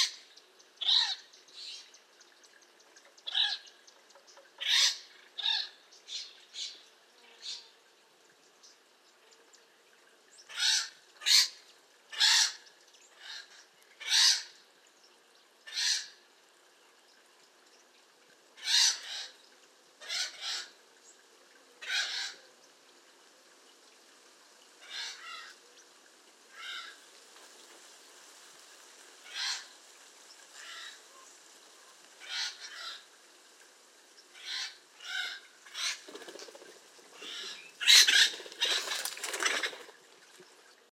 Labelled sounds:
Acorn Woodpecker (Melanerpes formicivorus)
- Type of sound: alarm call